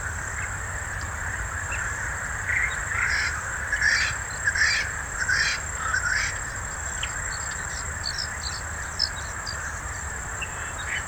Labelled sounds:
Double-spurred Spurfowl (Pternistis bicalcaratus)
- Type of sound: call, song
- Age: adult
- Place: Jabi Lake, Abuja, Federal Capital Territory, Nigeria
- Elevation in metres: 440
- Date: 2020-12-10 08:30